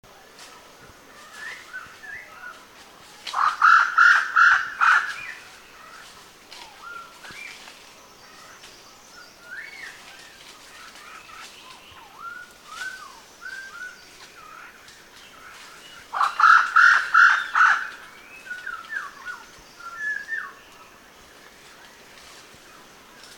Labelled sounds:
Grey Peacock-Pheasant (Polyplectron bicalcaratum)
- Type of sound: call
- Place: Chong Yen, Mae Wong NP, Thailand
- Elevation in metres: 1340
- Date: 2014-03-07 08:30
- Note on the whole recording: On slope above Umphang Trail, below summit of Chong Yen